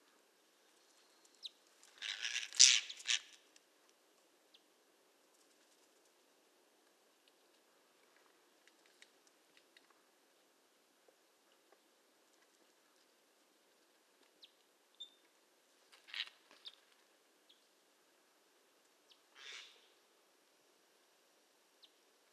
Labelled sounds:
Steller's Jay (Cyanocitta stelleri)
- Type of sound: call